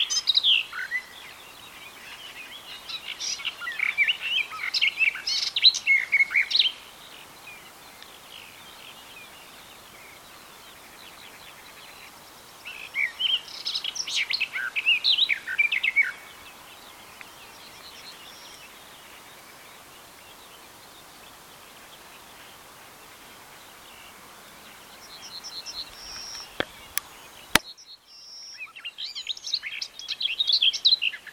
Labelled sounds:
Garden Warbler (Sylvia borin)
- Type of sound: song